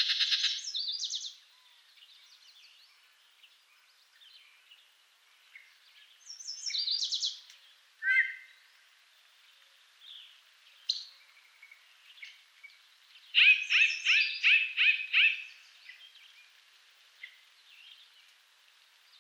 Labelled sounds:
Yellow-breasted Chat (Icteria virens)
- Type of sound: song